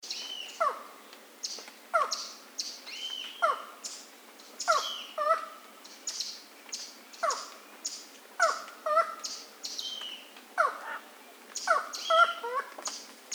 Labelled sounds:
Cryptic Forest Falcon (Micrastur mintoni)
- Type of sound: call, song
- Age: adult
- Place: Fazenda Fartura, Santana do Araguaia, Pará, Brazil
- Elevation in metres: 190
- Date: 2022-05-21 06:21